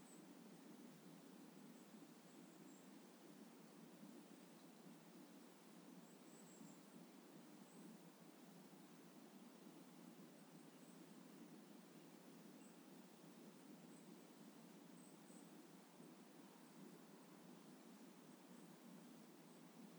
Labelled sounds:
Goldcrest (Regulus regulus)
- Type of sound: call